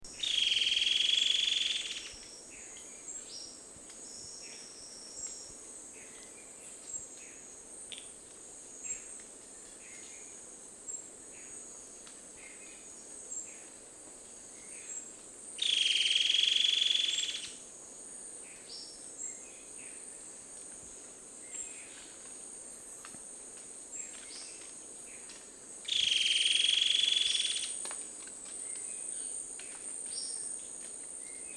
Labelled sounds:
Spot-throated Woodcreeper (Certhiasomus stictolaemus)
- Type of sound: song
- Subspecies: stictolaemus
- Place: Cristalino Jungle Lodge, MT, Brazil
- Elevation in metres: 260
- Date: 2013-07-09 15:00
- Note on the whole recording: Calling from 5 meters off the ground